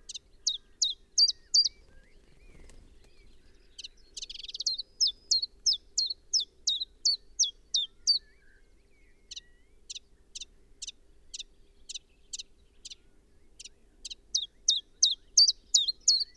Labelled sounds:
Common Chiffchaff (Phylloscopus collybita)
- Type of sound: song